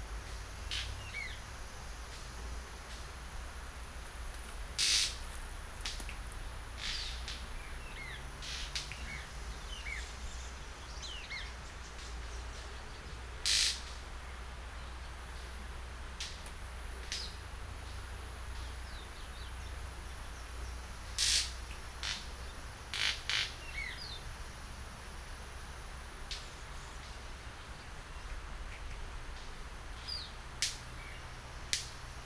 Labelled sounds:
Golden-collared Manakin (Manacus vitellinus)